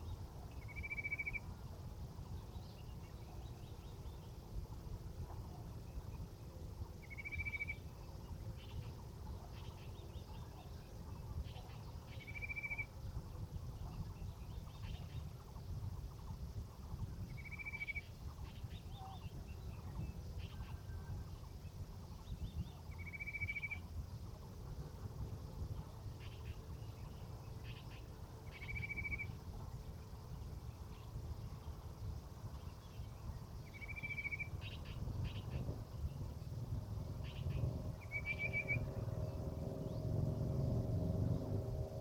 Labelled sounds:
Black-chinned Babbler (Cyanoderma pyrrhops)
- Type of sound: song
- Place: Shanti Stupa, Pokhara, Nepal
- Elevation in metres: 1200
- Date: 2017-04-10 07:26